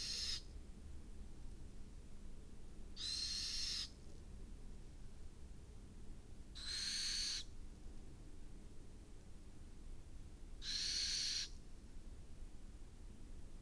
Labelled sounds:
Little Owl (Athene noctua)
- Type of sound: call